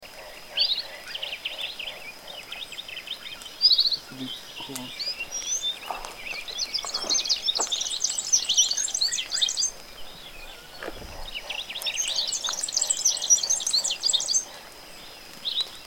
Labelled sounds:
Cape Canary (Serinus canicollis)
- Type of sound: flight call, song
- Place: Marutswa Forest, Bulwer, KwaZulu-Natal, South Africa
- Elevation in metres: 1500
- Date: 2018-12-26 06:16